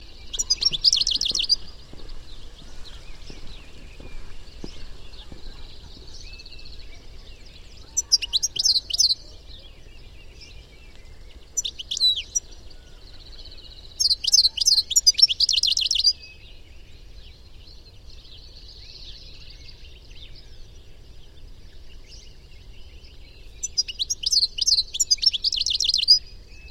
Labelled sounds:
European Goldfinch (Carduelis carduelis)
- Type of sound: song
- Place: Prieuré de Marcevol, Arboussols, Pyrénées-Orientales, Occitanie, France
- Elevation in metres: 550
- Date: 2017-05-26 08:00